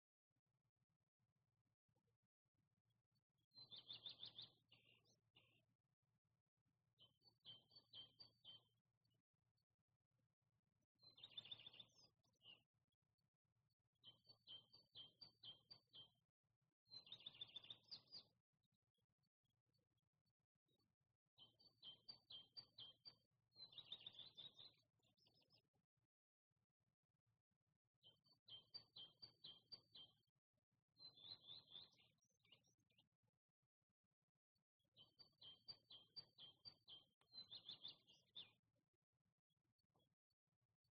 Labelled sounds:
Common Redstart (Phoenicurus phoenicurus)
- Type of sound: song
- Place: Hudiksvall County, Gävleborgs län, Sweden
- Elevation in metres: 40
- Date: 2022-05-05 03:30